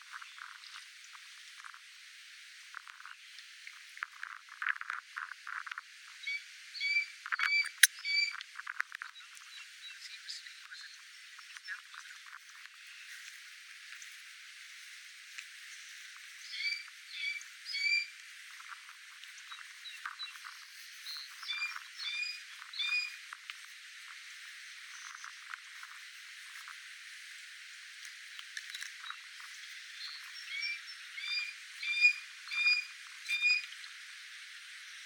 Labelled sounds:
Red-tailed Hawk (Buteo jamaicensis)